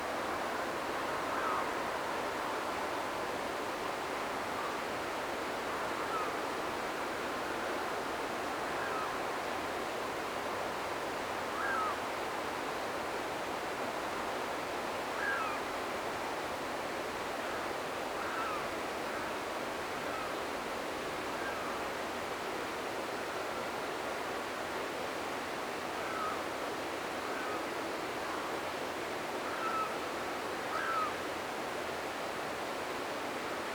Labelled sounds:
Rook (Corvus frugilegus)
- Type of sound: flight call, nocturnal flight call
- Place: Montmorillon, Vienne, Nouvelle-Aquitaine, France
- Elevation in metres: 100
- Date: 2021-04-05 05:58